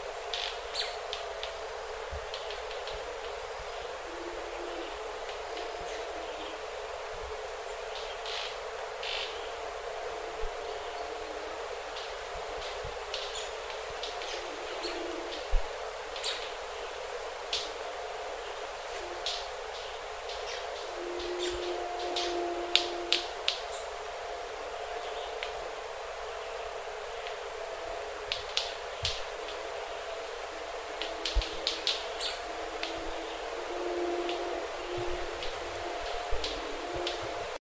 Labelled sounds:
White-bearded Manakin (Manacus manacus)
- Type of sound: male lek and female calls